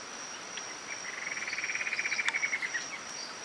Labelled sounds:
Black-capped Antwren (Herpsilochmus atricapillus)
- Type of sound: song
- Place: Itabirito, Minas Gerais, Brazil
- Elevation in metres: 850
- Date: 2013-04-25 08:00